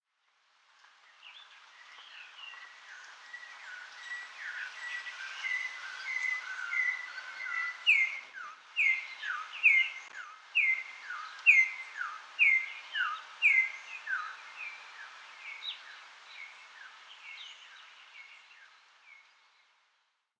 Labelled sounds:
Venezuelan Troupial (Icterus icterus)
- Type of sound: song
- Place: Curaçao, Netherlands
- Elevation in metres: 10
- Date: 2019-05-17 05:44